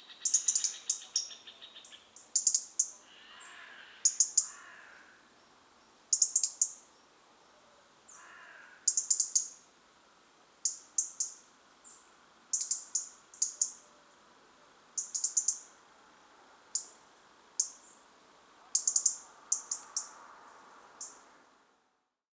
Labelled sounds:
European Robin (Erithacus rubecula)
- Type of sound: call